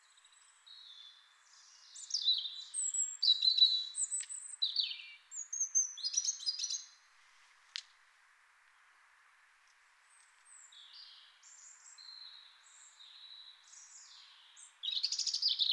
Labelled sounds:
European Robin (Erithacus rubecula)
- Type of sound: song
- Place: Valle du gesvres entre pont de forges et Pont de la Verriere, La Chapelle-sur-Erdre, Loire-Atlantique, Pays de la Loire, France
- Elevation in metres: 10
- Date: 2024-01-05 18:00